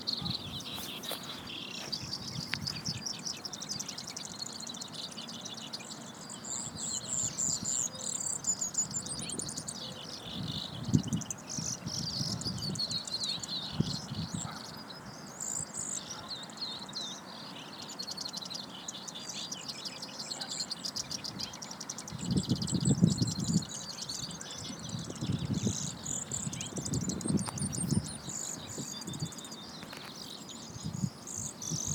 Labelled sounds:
Brewer's Sparrow (Spizella breweri)
- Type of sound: song
- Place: Tucson, Pima County, Arizona, United States
- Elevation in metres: 650
- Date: 2015-03-19 09:30